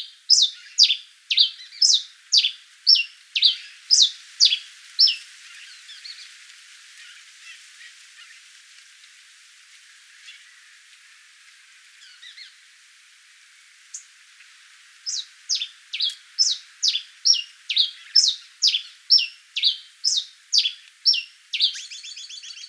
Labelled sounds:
Grey Pileated Finch (Coryphospingus pileatus)
- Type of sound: song